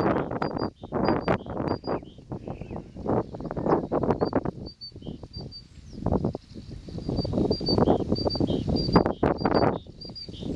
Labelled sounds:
Bluethroat (Luscinia svecica)